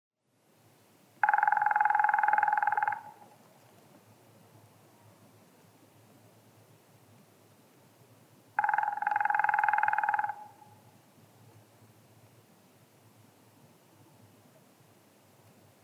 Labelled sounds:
Grey-headed Woodpecker (Picus canus)
- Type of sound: drumming
- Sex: male
- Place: Söderfors area, Sweden
- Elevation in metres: 50
- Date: 2012-03-24 10:05
- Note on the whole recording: After one round of playback of calls, this male started calling and drumming for at least 45min. Same bird on XC98151 - XC98155